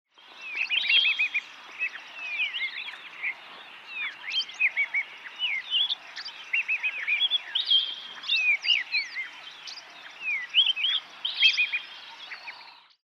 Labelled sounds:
Red-faced Mousebird (Urocolius indicus)
- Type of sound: call
- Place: Bontebok National Park, Swellendam, Western Cape, South Africa
- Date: 2017-09-29 08:00